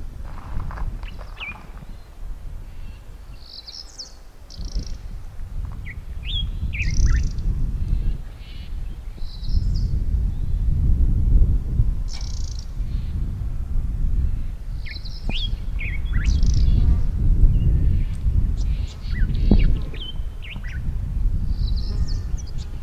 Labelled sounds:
Cinnamon-breasted Bunting (Emberiza tahapisi)
- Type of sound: call